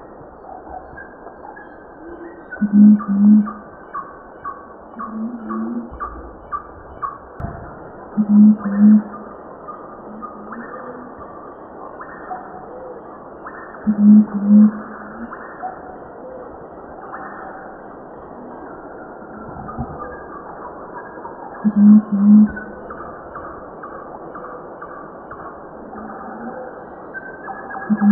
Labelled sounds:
Dark-backed Imperial Pigeon (Ducula lacernulata)
- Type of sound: song